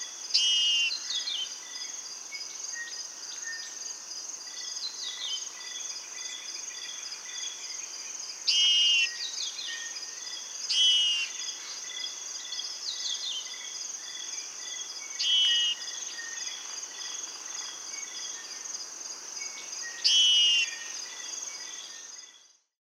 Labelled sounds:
Souza's Shrike (Lanius souzae)
- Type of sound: call